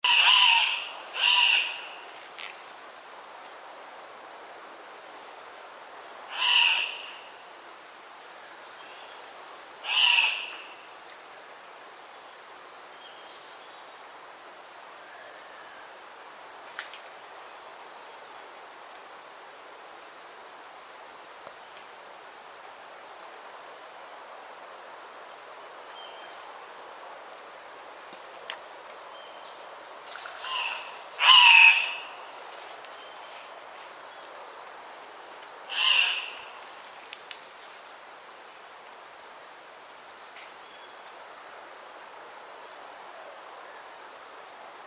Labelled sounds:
Andean Cock-of-the-rock (Rupicola peruvianus)
- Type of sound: call
- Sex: male
- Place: Downhill from Tandayapa Bird Lodge, Pichincha, Ecuador
- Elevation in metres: 1800
- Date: 2017-11-15 16:30
- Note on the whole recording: Lek of at least 5 males displaying from 30-60ft away